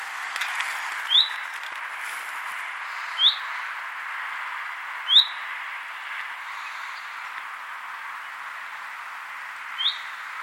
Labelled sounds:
Common Chaffinch (Fringilla coelebs)
- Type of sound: call
- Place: Oberbipp, Wangen, Bern, Switzerland
- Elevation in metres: 460
- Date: 2015-04-05 07:39